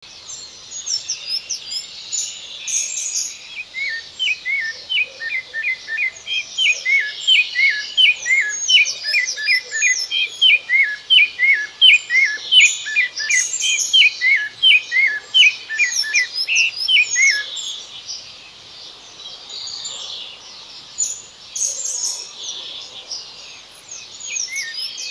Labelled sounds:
Rufous-bellied Thrush (Turdus rufiventris)
- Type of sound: song
- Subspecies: rufiventris
- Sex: male
- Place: Pelotas, Pelotas, Rio Grande do Sul, Brazil
- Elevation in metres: 20
- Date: 2015-10-05 05:45